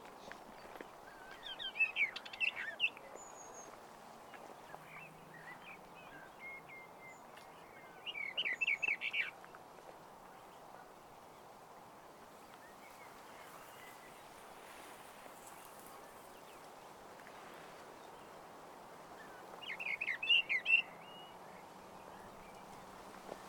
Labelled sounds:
Western Orphean Warbler (Curruca hortensis)
- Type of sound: song
- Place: Beauraing, Namur, Wallonie, Belgium
- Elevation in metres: 190
- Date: 2018-05-06 16:30